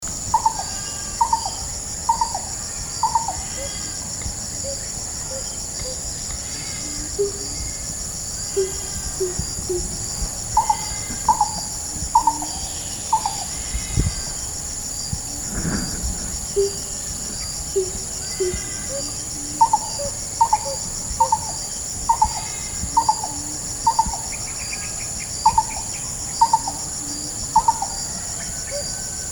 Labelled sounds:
Lesser Coucal (Centropus bengalensis)
- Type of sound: call, song
- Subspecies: javanensis
- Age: adult
- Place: Kinabatangan District (near Kinabatangan), Bahagian Sandakan, Sabah, Malaysia
- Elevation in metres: 10
- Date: 2022-05-27 07:00